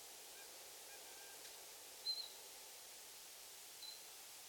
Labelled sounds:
Eurasian Coot (Fulica atra)
- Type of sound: nocturnal flight call
- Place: Nyköping Municipality, Södermanlands län, Sweden
- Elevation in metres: 30
- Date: 2023-04-07 00:36